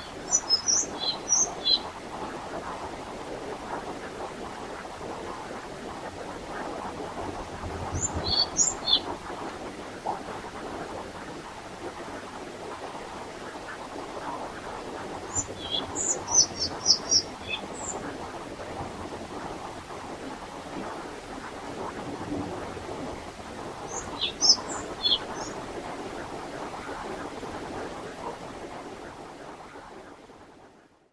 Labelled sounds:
Semicollared Flycatcher (Ficedula semitorquata)